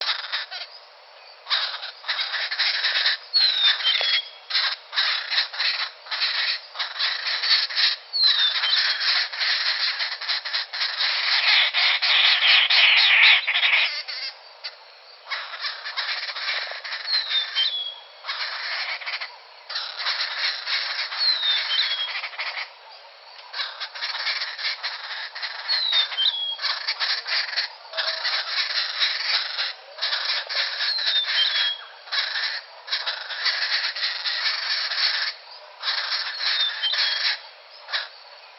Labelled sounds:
Arrow-marked Babbler (Turdoides jardineii)
- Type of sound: call
- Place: Mbatamila, Mecula, Niassa, Mozambique
- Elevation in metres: 480
- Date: 2016-12-08 07:00
- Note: Small group of 5 babblers making a huge noise on the edge of miombo woodland